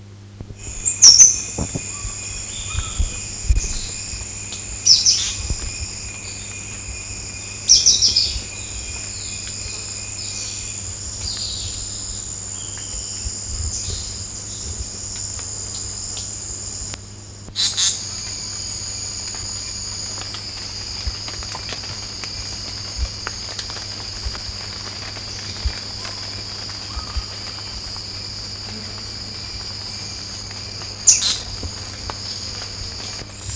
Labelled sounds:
Round-tailed Manakin (Ceratopipra chloromeros)
- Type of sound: song
- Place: Pantiacolla Lodge, Madre de Dios, Peru
- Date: 2001-11-08
- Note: series of songs at lek. Habitat: Evergreen lowland forest, Terra firme forest. Ref: PC13A149